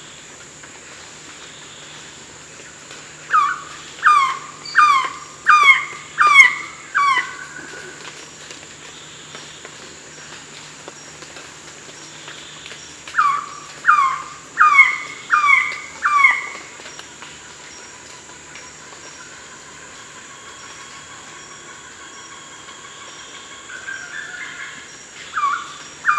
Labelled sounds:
Red-naped Trogon (Harpactes kasumba)
- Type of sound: song